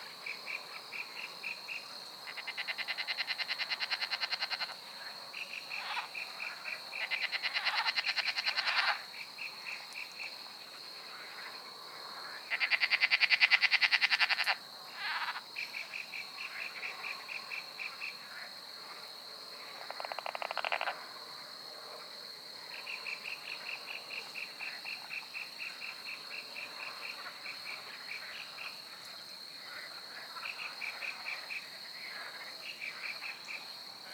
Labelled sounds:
White-throated Kingfisher (Halcyon smyrnensis)